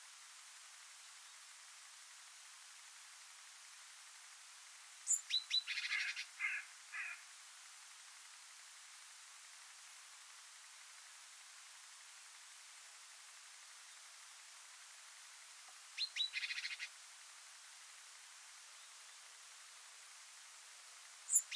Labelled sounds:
Great Tit (Parus major)
- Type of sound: call